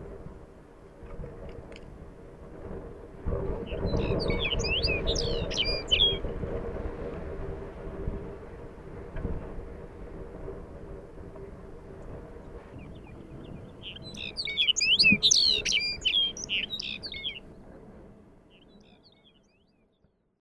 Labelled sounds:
Lapland Longspur (Calcarius lapponicus)
- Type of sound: song